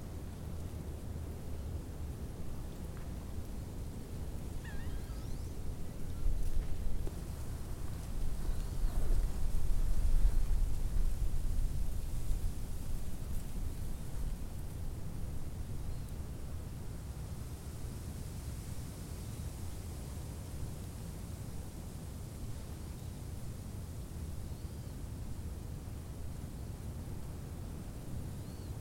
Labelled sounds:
Wood Duck (Aix sponsa)